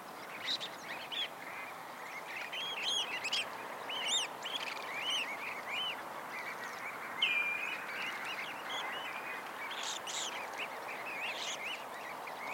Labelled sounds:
Dunlin (Calidris alpina)
- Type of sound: call